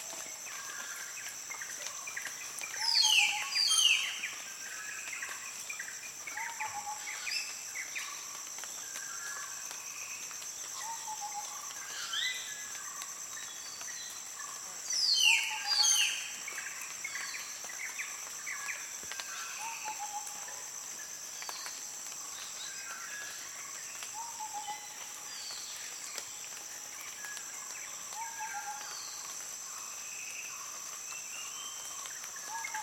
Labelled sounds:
Southern Hill Myna (Gracula indica)
- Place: Gonikoppal, Kodagu, Karnataka, India
- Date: 2012-08-05